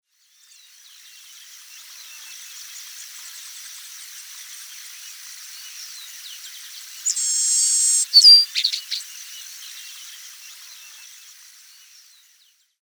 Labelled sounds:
White-browed Blackbird (Leistes superciliaris)
- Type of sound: song
- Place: Las Vinchucas, Tapalque, Buenos Aires, Argentina
- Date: 2004-01-01